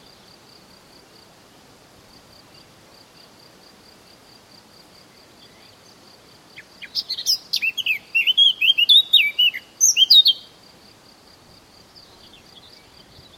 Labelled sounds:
Eurasian Blackcap (Sylvia atricapilla)
- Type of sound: song